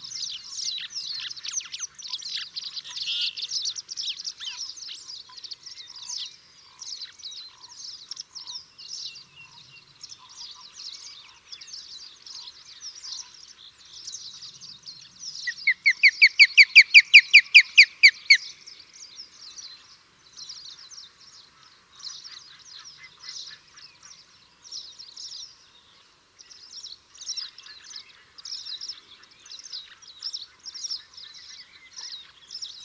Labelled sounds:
Western Osprey (Pandion haliaetus)
- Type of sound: allarmcall